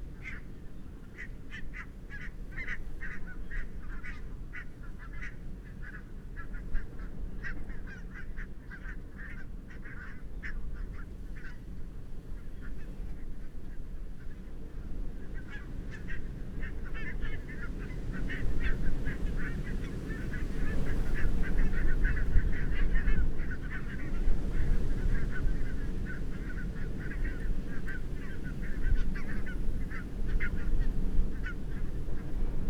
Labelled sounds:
Barnacle Goose (Branta leucopsis)